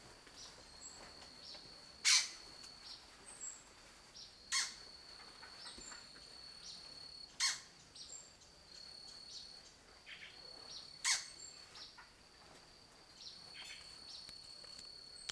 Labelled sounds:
Yellow-bellied Flycatcher (Empidonax flaviventris)
- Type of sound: call
- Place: Reserva Natural Privada Chajbaoc, Alta Verapaz, Guatemala
- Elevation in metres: 1300
- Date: 2014-12-29 09:30